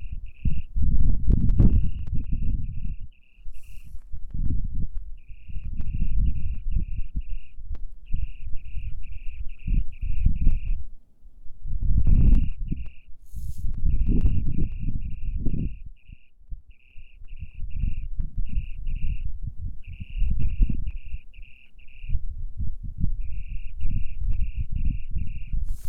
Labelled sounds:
Spoon-billed Sandpiper (Calidris pygmaea)
- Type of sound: song